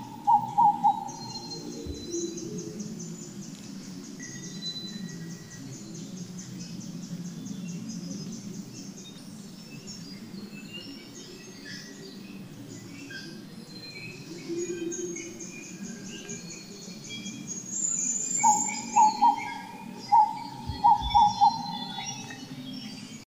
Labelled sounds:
Sunda Owlet (Taenioptynx sylvaticus)
- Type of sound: song